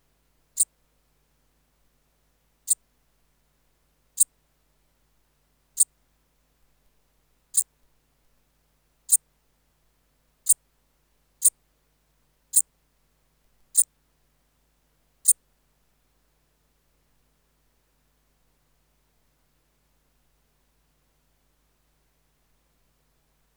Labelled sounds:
Dancona's Marbled Bush-cricket (Eupholidoptera danconai)
- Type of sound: calling song